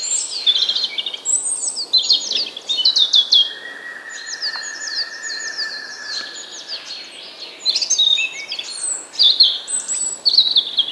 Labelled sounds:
European Robin (Erithacus rubecula)
- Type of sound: song